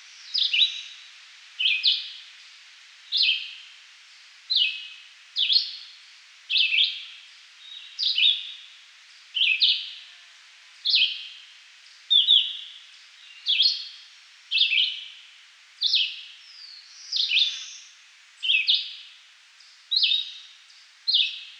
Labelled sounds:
Red-eyed Vireo (Vireo olivaceus)
- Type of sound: song